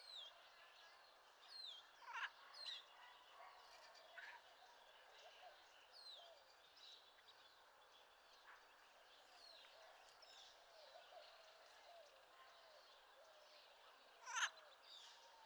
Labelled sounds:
Yellow-headed Amazon (Amazona oratrix)
- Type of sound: call